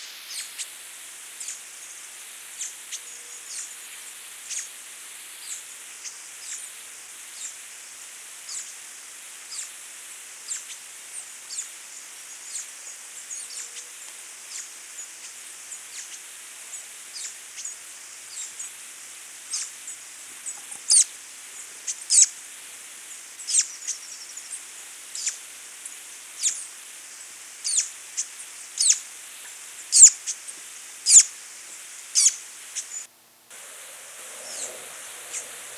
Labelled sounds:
Buff-browed Foliage-gleaner (Syndactyla rufosuperciliata)
- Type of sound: call
- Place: Cambará do Sul, Rio Grande do Sul, Brazil
- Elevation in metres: 1075
- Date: 1997-05-03 9:10